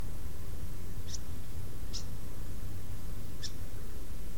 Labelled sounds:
Common Starling (Sturnus vulgaris)
- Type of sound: nocturnal flight call
- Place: Bempton, East Riding of Yorkshire, England, United Kingdom
- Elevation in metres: 70
- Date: 2024-03-18 03:00